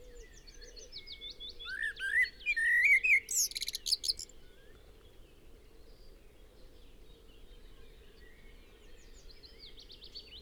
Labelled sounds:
Common Blackbird (Turdus merula)
- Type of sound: song
- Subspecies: merula
- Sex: male
- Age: adult
- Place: Ryedale District (near West Lutton), North Yorkshire, England, United Kingdom
- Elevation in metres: 100
- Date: 2022-05-07 06:41